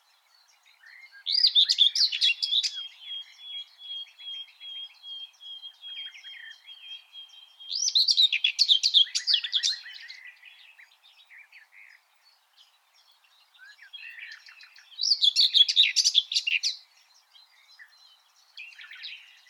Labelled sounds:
Common Whitethroat (Curruca communis)
- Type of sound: song